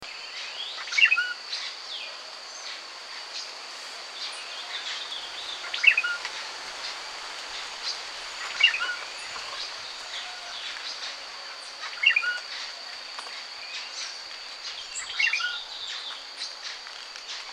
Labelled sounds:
White-bellied Wren (Uropsila leucogastra)
- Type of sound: song
- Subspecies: leucogastra
- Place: Reserva de la Biosfera Selva el Ocote, Chiapas, Mexico
- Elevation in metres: 950
- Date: 2015-03-22 07:08
- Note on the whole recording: Same bird as XC261405